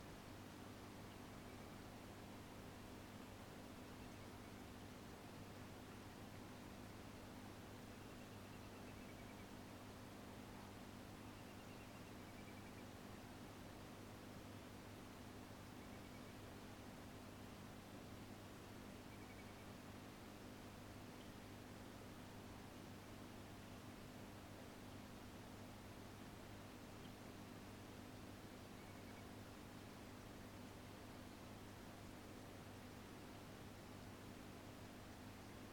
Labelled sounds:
Eurasian Whimbrel (Numenius phaeopus)
- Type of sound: nocturnal flight call
- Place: Great Britain (near Hemel Hempstead), Hertfordshire, England, United Kingdom
- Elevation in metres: 100
- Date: 2020-05-08 02:30
- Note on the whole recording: Recorded over garden with a Tascam DR-05X recorder and a condenser microphone